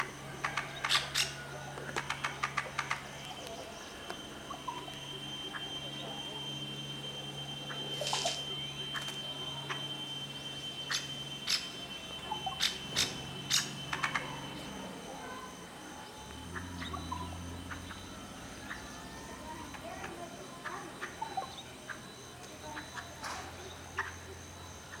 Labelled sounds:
Chestnut-headed Oropendola (Psarocolius wagleri)
- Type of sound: call
- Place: El Manzano, Chalatenango, El Salvador
- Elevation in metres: 1200
- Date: 2016-05-01 07:30